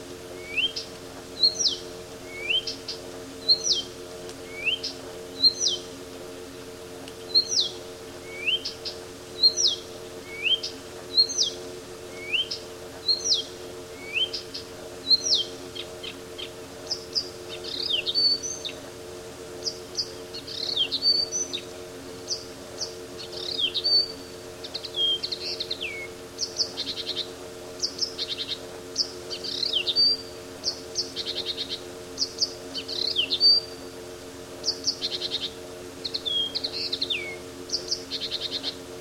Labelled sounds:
Blyth's Reed Warbler (Acrocephalus dumetorum)
- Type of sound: song